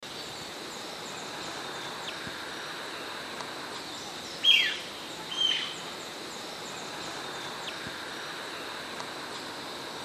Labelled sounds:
Scaled Woodcreeper (Lepidocolaptes squamatus)
- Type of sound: song
- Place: Viçosa, Minas Gerais, Brazil
- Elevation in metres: 800
- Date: 2012-04-21 08:30